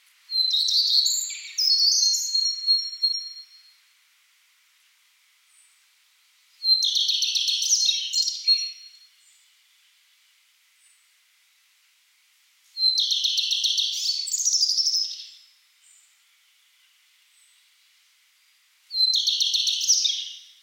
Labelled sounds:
Common Redstart (Phoenicurus phoenicurus)
- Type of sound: song